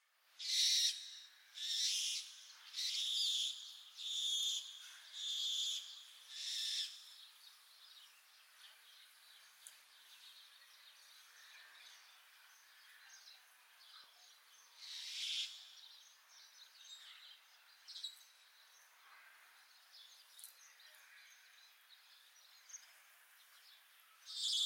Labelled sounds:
Senegal Parrot (Poicephalus senegalus)
- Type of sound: call
- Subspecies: senegalus
- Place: Almadies, Ngor, Dakar, Senegal
- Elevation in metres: 10
- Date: 2015-09-04 18:30